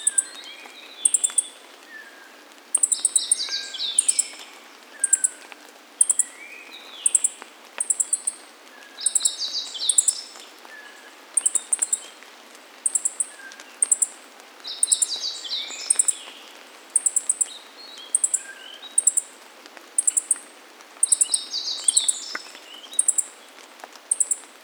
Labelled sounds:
Meadow Bunting (Emberiza cioides)
- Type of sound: call